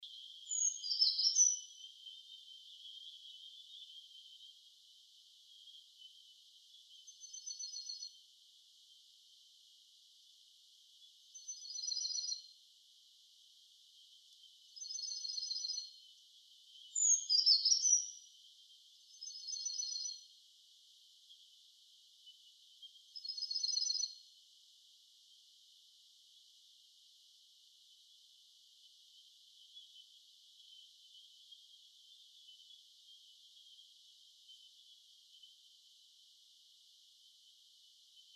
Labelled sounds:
Brown Creeper (Certhia americana)
- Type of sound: song
- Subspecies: montana
- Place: Robson River Campground, Mt. Robson Provincial Park, British Columbia, Canada
- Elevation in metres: 800
- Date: 2014-06-26 12:54